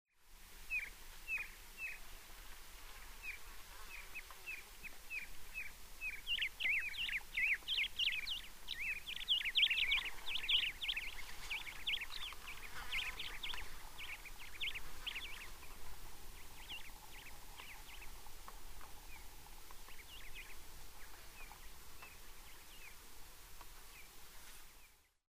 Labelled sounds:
Desert Lark (Ammomanes deserti)
- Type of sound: song
- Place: Thumrait, Dhofar Governorate, Oman
- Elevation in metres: 440
- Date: 2023-01-24 17:00